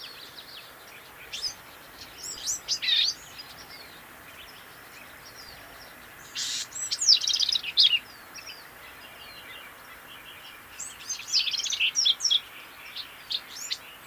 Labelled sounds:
Bewick's Wren (Thryomanes bewickii)
- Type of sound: plastic song